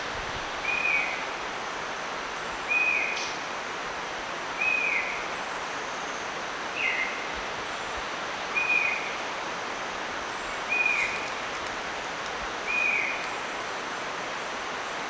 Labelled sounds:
White-chested Alethe (Chamaetylas fuelleborni)
- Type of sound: call
- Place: Vikongwa camp and general area, Ndundulu, Udzungwa Mts, Tanzania
- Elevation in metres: 1385
- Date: 2018-11-03 12:35